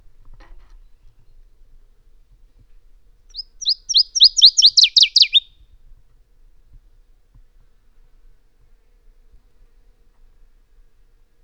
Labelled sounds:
Northern Waterthrush (Parkesia noveboracensis)
- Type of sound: song
- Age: adult
- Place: Little Mecatina River, Newfoundland and Labrador, Canada
- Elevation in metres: 280
- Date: 2013-06-25 11:25
- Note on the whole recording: Adult singing on breeding grounds in riparian habitat